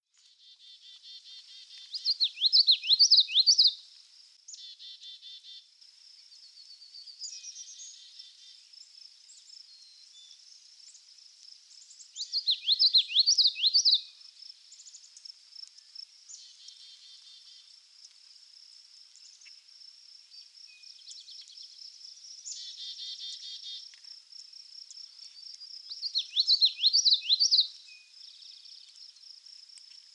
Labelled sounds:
Common Yellowthroat (Geothlypis trichas)
- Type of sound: song
- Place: Gill, Franklin, Massachusetts, United States
- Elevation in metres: 60
- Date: 2013-06-06 06:30